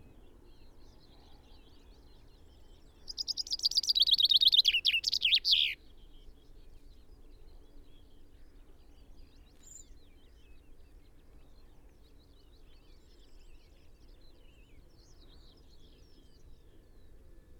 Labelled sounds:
Common Chaffinch (Fringilla coelebs)